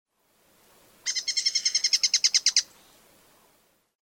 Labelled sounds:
Buff-browed Foliage-gleaner (Syndactyla rufosuperciliata)
- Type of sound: song
- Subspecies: acrita
- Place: Estancia El Potrero, Gualeguaychu, Entre Rios, Argentina